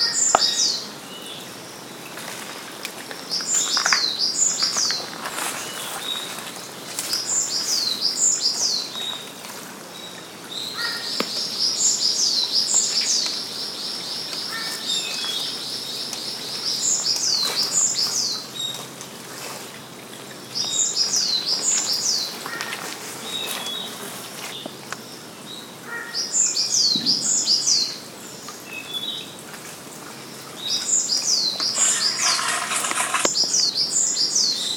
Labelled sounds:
Iriomote Tit (Sittiparus olivaceus)
- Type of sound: song